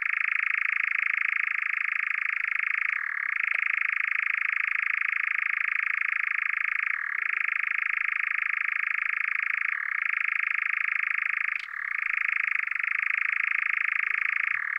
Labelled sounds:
European Nightjar (Caprimulgus europaeus)
- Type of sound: song